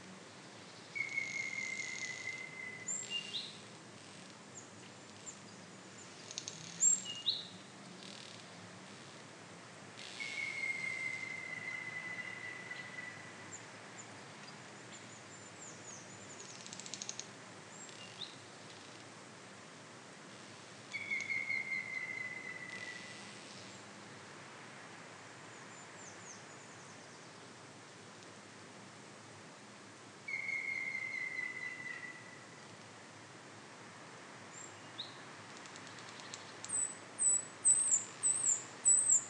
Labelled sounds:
Grey-headed Woodpecker (Picus canus)
- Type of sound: song